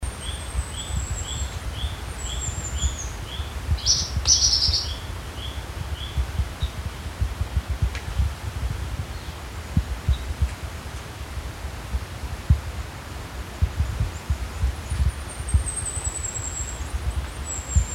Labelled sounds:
Ornate Flycatcher (Myiotriccus ornatus)
- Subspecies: phoenicurus